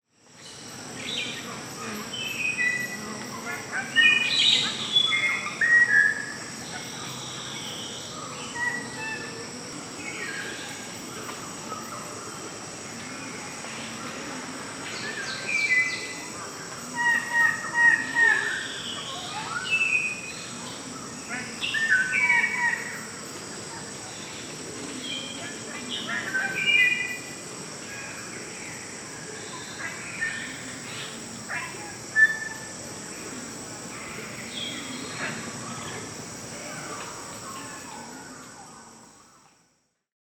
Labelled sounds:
Golden Myna (Mino anais)
- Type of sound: song
- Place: near Malagufuk, Klasow Valley, Sorong, Papua Barat, Indonesia
- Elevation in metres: 100
- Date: 2019-08-19 16:00